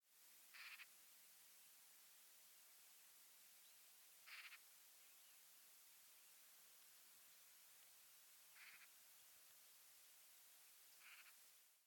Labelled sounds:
Eurasian Magpie (Pica pica)
- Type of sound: flight call
- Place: Priorat (near Ulldemolins), Tarragona, Catalunya, Spain
- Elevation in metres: 650
- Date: 2021-12-30 11:00